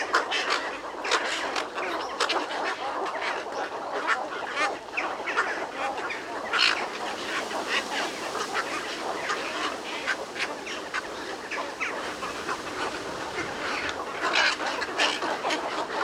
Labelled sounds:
Western Cattle Egret (Bubulcus ibis)